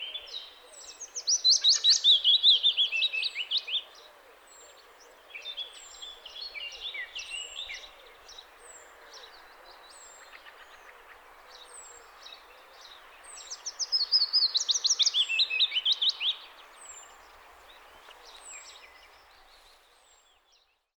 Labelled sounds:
Willow Warbler (Phylloscopus trochilus)
- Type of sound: song